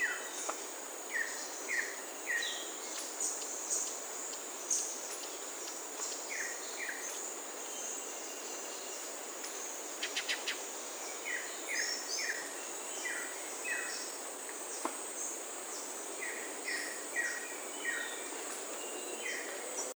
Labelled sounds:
Scarlet-rumped Cacique (Cacicus microrhynchus)